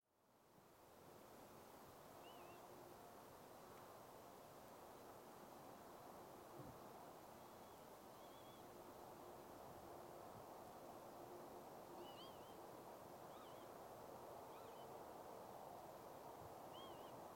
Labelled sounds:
Northern Lapwing (Vanellus vanellus)
- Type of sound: flight call, nocturnal flight call
- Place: Montalvo (near Tramagal), Constância, Santarém District, Portugal
- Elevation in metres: 20
- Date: 2022-01-14 18:00
- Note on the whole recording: Flying from the day roost in the river to the feeding grounds